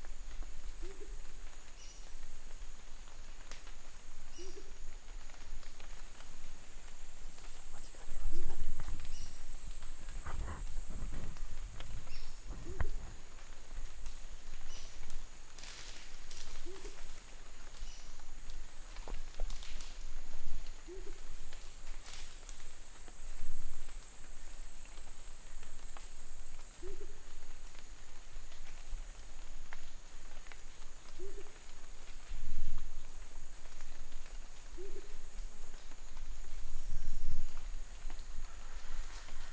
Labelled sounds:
Amazonian Motmot (Momotus momota)
- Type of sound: song